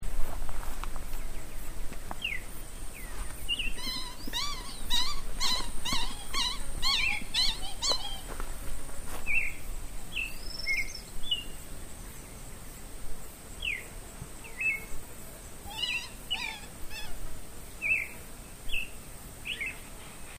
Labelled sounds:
Wattled Jacana (Jacana jacana)
- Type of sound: call
- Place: Estancia La Sirena, Ruta 40 y 42, San Martin, Corrientes, Argentina
- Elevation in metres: 40
- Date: 2011-11-27
- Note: puk,puk call